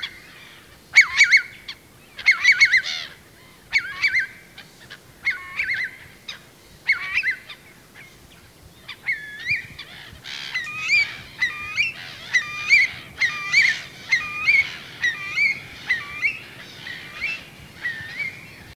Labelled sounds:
Eurasian Curlew (Numenius arquata)
- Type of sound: alarm call